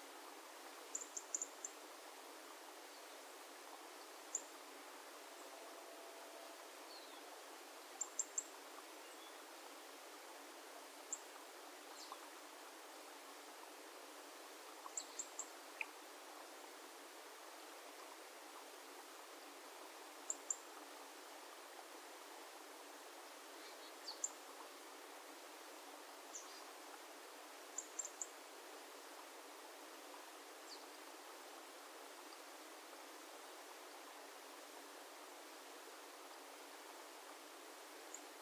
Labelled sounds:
Marsh Tit (Poecile palustris)
- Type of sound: call